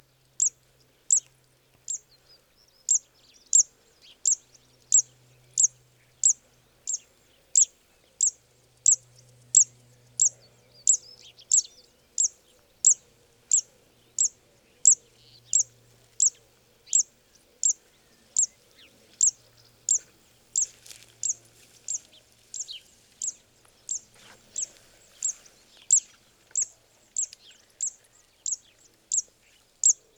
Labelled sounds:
Zitting Cisticola (Cisticola juncidis)
- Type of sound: song
- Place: Wetteraukreis (near Reichelsheim (Wetterau)), Darmstadt, Hessen, Germany
- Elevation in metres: 120
- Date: 2019-07-07 11:30
- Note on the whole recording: Same bird as in xc485272 and xc485274, resp. Song delivered from perch